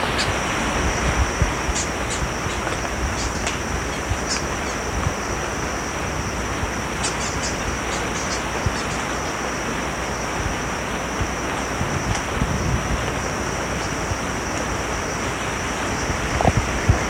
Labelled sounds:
Citrine White-eye (Zosterops semperi)
- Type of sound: call
- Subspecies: takatsukasai
- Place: Nanalaud, Pohnpei, Micronesia
- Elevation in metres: 730
- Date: 2010-05-08 10:00
- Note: Two birds were seen in mixed flock with Long-billed White-eye